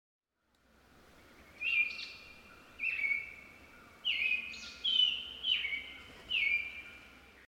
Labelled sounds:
White-lined Honeyeater (Meliphaga albilineata)
- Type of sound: song
- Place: Kakadu National Park (near Kakadu), Northern Territory, Australia
- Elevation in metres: 80
- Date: 2012-09-05 09:30